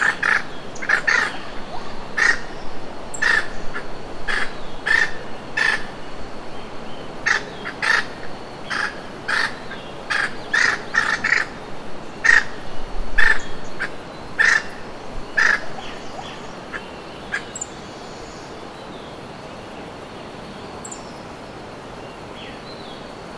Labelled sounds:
Blue-banded Toucanet (Aulacorhynchus coeruleicinctis)
- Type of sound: call